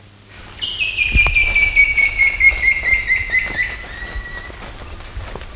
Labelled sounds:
Elegant Woodcreeper (Xiphorhynchus elegans)
- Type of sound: call
- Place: Cocha Cashu Biological Station, Manu National Park, Peru
- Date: 2001-09-11